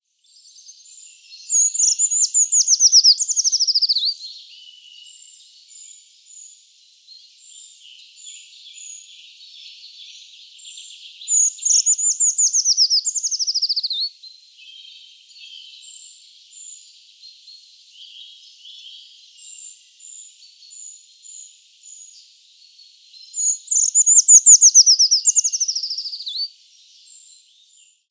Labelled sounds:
Eurasian Treecreeper (Certhia familiaris)
- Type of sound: call, song
- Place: Riesewohld, Dithmarschen, Schleswig-Holstein, Germany
- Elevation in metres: 26
- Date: 2008-04-09
- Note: in mixed dedicuous forest; calls from a second specimen